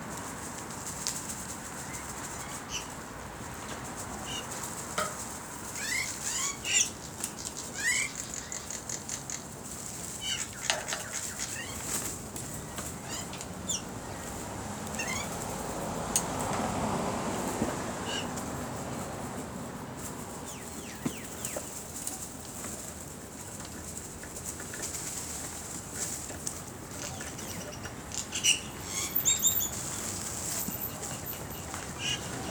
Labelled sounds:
Common Myna (Acridotheres tristis)
- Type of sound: song